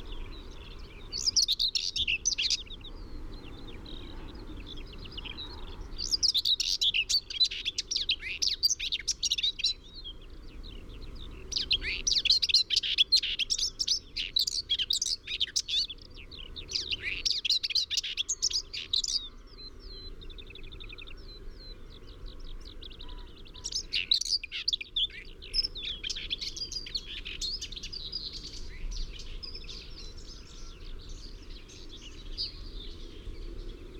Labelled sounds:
Common Whitethroat (Curruca communis)
- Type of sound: song